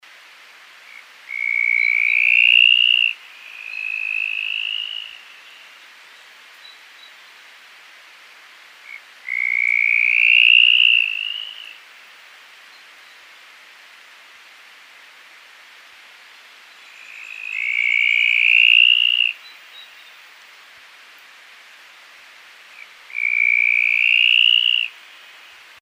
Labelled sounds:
Stripe-headed Antpitta (Grallaria andicolus)
- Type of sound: song
- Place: Llanganuco Lakes, Huascarán National Park, Peru
- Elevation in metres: 4000
- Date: 2011-01-13